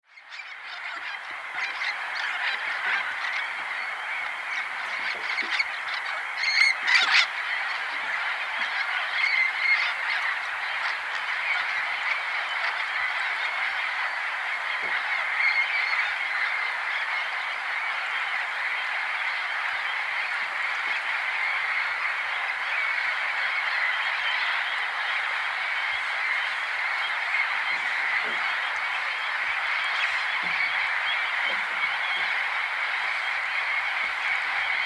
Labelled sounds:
Orange-winged Amazon (Amazona amazonica)
- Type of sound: call
- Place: Amapa, Cabo Orange, Jonque island / Oyapock river, Brazil
- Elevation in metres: 2
- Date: 2010-03-11 06:15